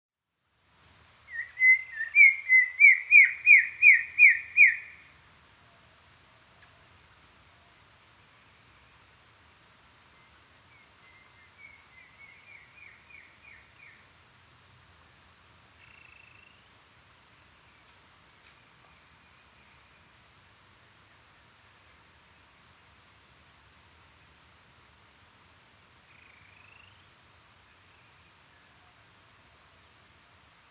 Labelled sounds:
White-browed Antpitta (Hylopezus ochroleucus)
- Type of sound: song
- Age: adult
- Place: Januária, State of Minas Gerais, Brazil
- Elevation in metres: 600
- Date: 2019-09-13 06:30